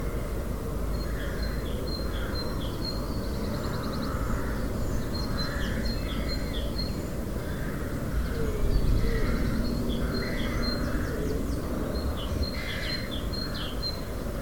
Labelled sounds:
Great Tit (Parus major)
- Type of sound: song
- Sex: male
- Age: adult
- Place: Home, Highland Council, Scotland, United Kingdom
- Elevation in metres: 70
- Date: 2020-05-26 05:00